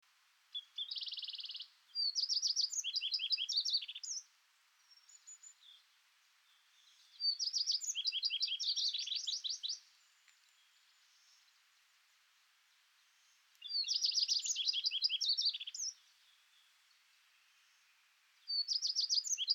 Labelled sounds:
Yellow-throated Bunting (Emberiza elegans)
- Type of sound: song
- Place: Hubei Province Shen Nongjia NR, China
- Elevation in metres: 2000
- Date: 2021-05-17 06:30